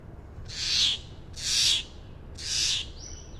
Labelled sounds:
Steller's Jay (Cyanocitta stelleri)
- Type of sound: call
- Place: Mex DF entrance Desierto de los Leones, Mexico
- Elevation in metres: 2900
- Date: 2015-06-16 09:30